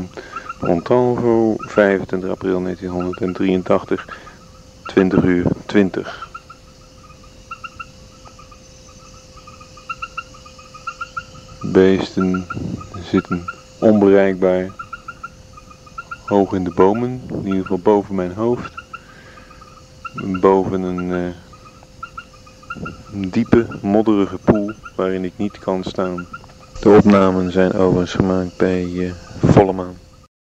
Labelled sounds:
Boana cinerascens